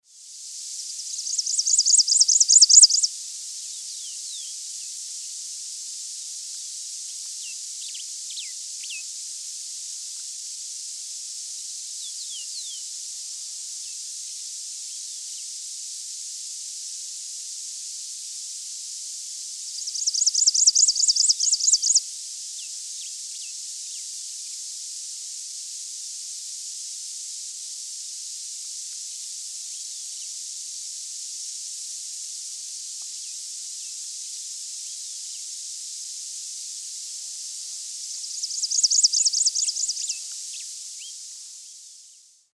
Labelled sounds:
Carbonated Sierra Finch (Porphyrospiza carbonaria)
- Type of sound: song
- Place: Puerto Madryn, Chubut, Argentina
- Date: 2003-11-30